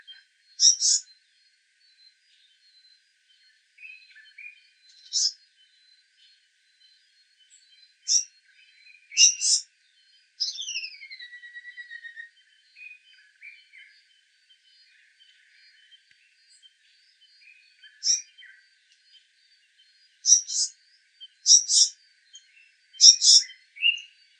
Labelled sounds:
Blue-mantled Crested Flycatcher (Trochocercus cyanomelas)
- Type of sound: call
- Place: uMhlathuze Municipality (near Richards Bay), (South) Uthungulu DC, KwaZulu-Natal, South Africa
- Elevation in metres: 40
- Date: 2018-11-10 06:00